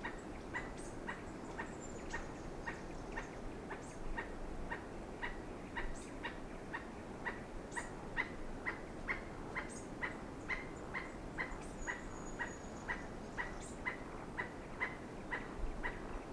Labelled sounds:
White-throated Toucanet (Aulacorhynchus albivitta)
- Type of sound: song